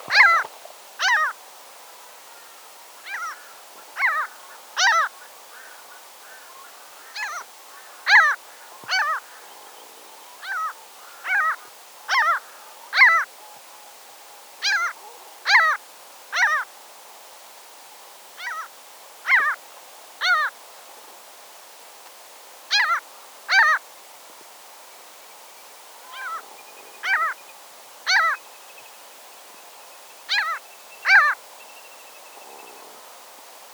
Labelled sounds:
Parasitic Jaeger (Stercorarius parasiticus)
- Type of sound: alarm call, call, flight call
- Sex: female, male
- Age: juvenile
- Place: Eastern Region, Iceland
- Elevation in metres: 10
- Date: 2018-08-03 07:00